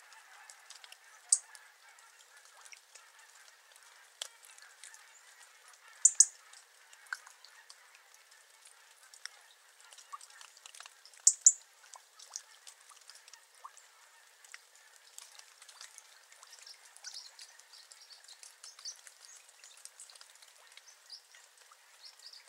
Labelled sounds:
European Robin (Erithacus rubecula)
- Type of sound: call